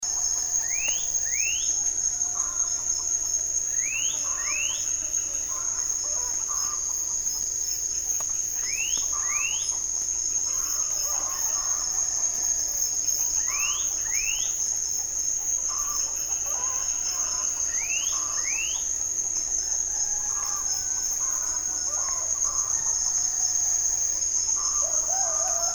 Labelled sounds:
Pale-blue Monarch (Hypothymis puella)
- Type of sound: call
- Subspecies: blasii
- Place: Kokolomboi village, Peleng, Indonesia
- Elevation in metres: 600
- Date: 2011-06-28 05:30
- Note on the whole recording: Same bird as XC95432, giving calls after the song series. Recorded in the village from one of the houses. sometimes treated as a separate species - Pale-blue Monarch H.puella